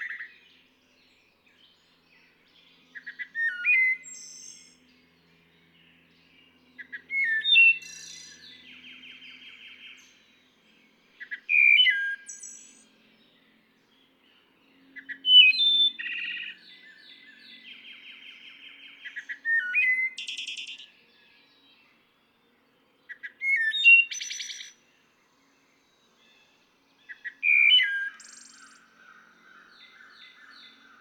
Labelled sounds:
Wood Thrush (Hylocichla mustelina)
- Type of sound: dawn song